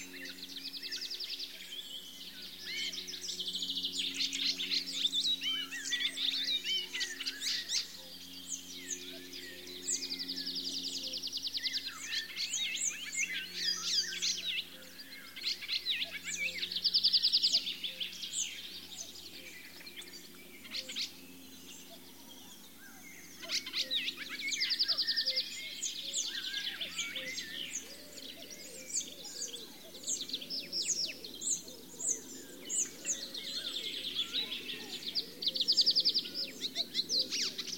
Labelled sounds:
Icterine Warbler (Hippolais icterina)
- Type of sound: song